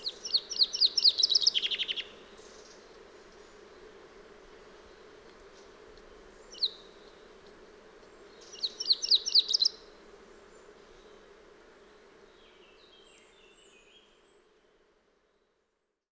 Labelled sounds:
Common Chaffinch (Fringilla coelebs)
- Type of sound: subsong